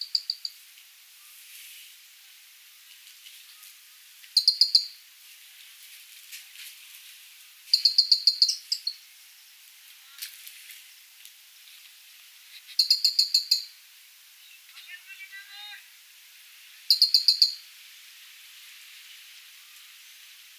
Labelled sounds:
Subdesert Brush Warbler (Nesillas lantzii)
- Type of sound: call